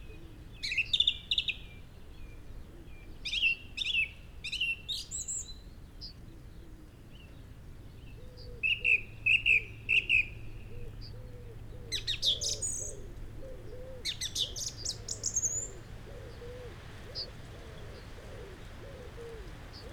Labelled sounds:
Song Thrush (Turdus philomelos)
- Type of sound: song